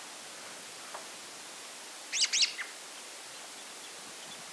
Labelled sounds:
American Robin (Turdus migratorius)
- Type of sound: call
- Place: Mormon Lake, Coconino County, Arizona, United States
- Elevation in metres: 2200
- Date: 2014-11-20 09:30
- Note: High pass filter ran and amplified. Clipped from XC282425. Bird was coming into a spring (Dairy Spring) on the side of the lake. Many species were using this spring as overall standing water was frozen except for here. Mixed pine forest dominated by Ponderosa Pine (Pinus ponderosa) with deciduous trees by the spring